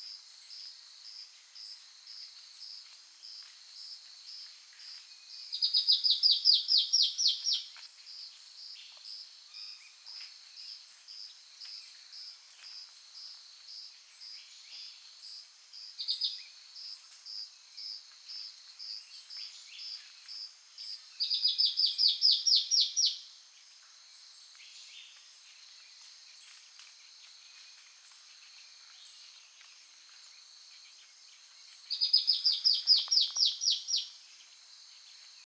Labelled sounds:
Black-throated Antbird (Myrmophylax atrothorax)
- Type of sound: song